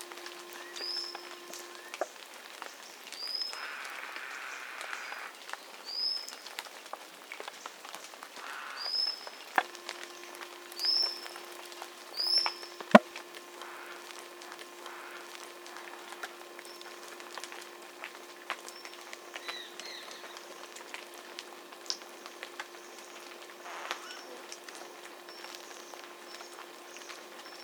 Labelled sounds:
White-capped Redstart (Phoenicurus leucocephalus)
- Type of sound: call